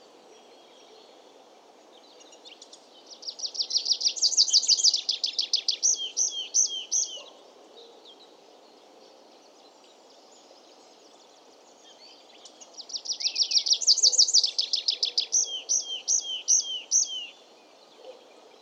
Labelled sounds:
Tree Pipit (Anthus trivialis)
- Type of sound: perched song